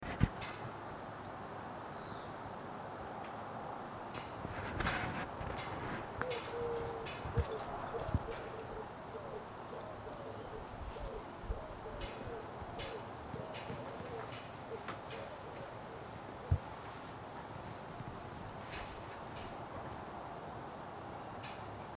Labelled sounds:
MacGillivray's Warbler (Geothlypis tolmiei)
- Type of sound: call
- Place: Vail, Pima County, Arizona, United States
- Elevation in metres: 1300
- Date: 2017-09-17 06:30
- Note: Bird in low shrub in riparian grassland of sonoran desert. Distance of about 12 meters away